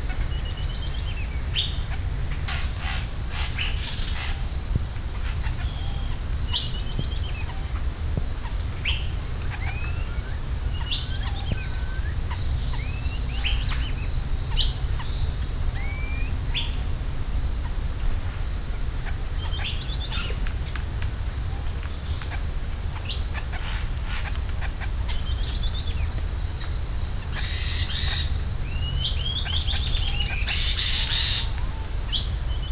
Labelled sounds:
Ocellated Antbird (Phaenostictus mcleannani)
- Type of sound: begging call, call
- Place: Pipeline Road, Soberania National Park, Panama
- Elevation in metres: 70
- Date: 2017-07-08 08:23
- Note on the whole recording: The little wheezy calls for most of the first 40 seconds are begging calls from two young Ocellated Antbirds (with light-gray crowns). The chucking calls starting at 0:40 are from the adult